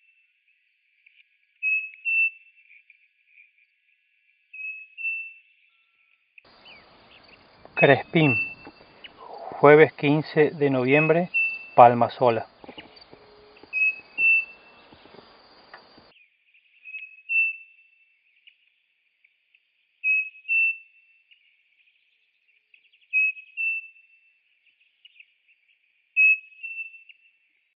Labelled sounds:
Striped Cuckoo (Tapera naevia)
- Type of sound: song